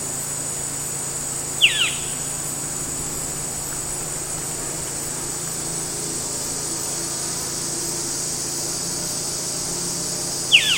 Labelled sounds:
Halmahera Cuckooshrike (Edolisoma parvulum)
- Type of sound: call
- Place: Weda, Central Halmahera, North Maluku, Indonesia
- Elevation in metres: 200
- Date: 2013-09-16 15:30